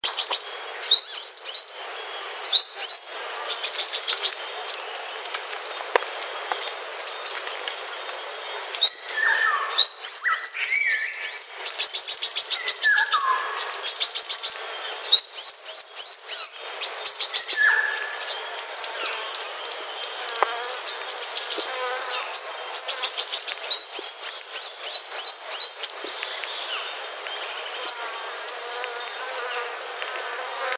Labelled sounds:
Purple Sunbird (Cinnyris asiaticus)
- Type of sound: song
- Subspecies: intermedius
- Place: Tmat Boey, Preah Vihear Province, Cambodia
- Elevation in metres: 85
- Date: 2009-01-31